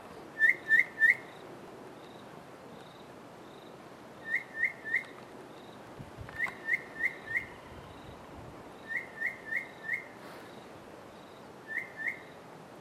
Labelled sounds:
Cape Batis (Batis capensis)
- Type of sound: call
- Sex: male
- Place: Port Alfred, Western District, Eastern Cape, South Africa
- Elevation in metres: 20
- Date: 2018-07-07 09:30
- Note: The 3 or 4 note call that was being made by a male Cape Batis in a forest in mid winter